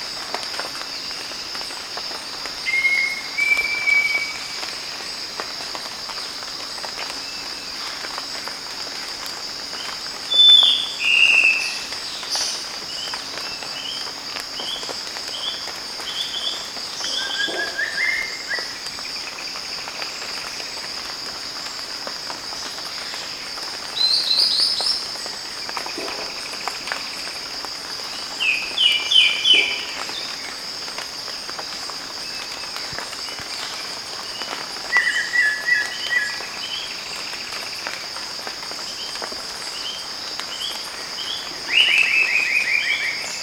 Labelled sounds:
Lawrence's Thrush (Turdus lawrencii)
- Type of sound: song
- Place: Pantiacolla Lodge, Madre de Dios, Peru
- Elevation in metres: 450
- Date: 2011-10-08 6:27
- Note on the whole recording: Not seen. Canopy of terra firme near lodge clearing. Rain noise